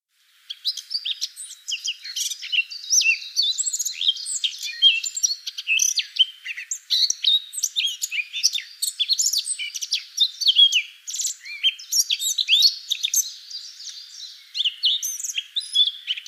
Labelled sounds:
Eurasian Blackcap (Sylvia atricapilla)
- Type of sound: song, subsong, song/subsong
- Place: Germany Riesewohld, Dithmarschen, Schleswig-Holstein, Germany
- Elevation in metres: 25
- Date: 2008-05-01